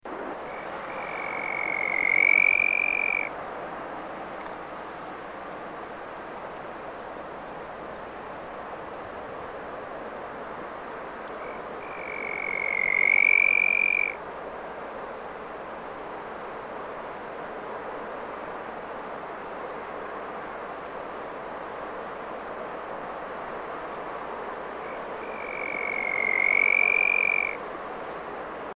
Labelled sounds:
Stripe-headed Antpitta (Grallaria andicolus)
- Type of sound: song
- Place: Abra Malaga (polilepys forest), Peru
- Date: 2004-06-30